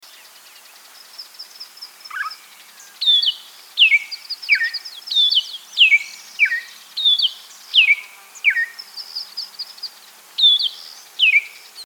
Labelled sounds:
Spotted Palm Thrush (Cichladusa guttata)
- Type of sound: song
- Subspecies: intercalans
- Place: Road past Engikaret, Monduli, Arusha Region, Tanzania
- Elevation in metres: 1400
- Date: 2017-11-12 08:03
- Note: [many thanks to James Bradley for assisting with identification]